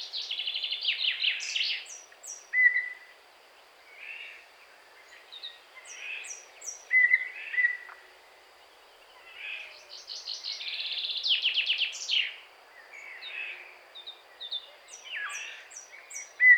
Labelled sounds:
Thrush Nightingale (Luscinia luscinia)
- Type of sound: song